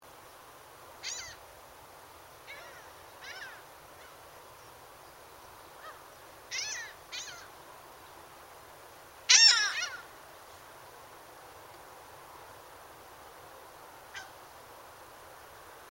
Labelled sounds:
Mediterranean Gull (Ichthyaetus melanocephalus)
- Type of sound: call
- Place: La Teste-de-Buch, Gironde, Aquitaine, France
- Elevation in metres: 0